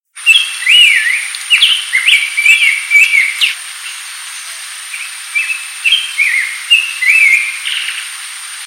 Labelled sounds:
Rose-breasted Grosbeak (Pheucticus ludovicianus)
- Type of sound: song
- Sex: male
- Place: Palo Verde Ecological Reserve-Phase 3B, Blythe, Riverside County, California, United States
- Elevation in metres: 90
- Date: 2015-06-12 08:30
- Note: Same individual as XC278097. Vagrant singing high in canopy while moving through restoration grove of Fremont cottonwoods and Goodding's willows